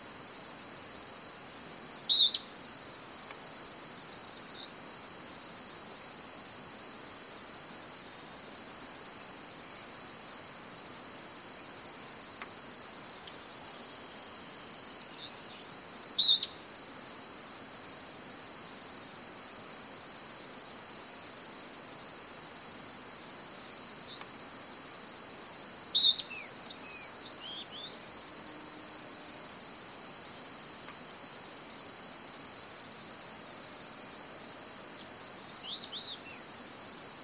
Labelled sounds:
Greenish Elaenia (Myiopagis viridicata)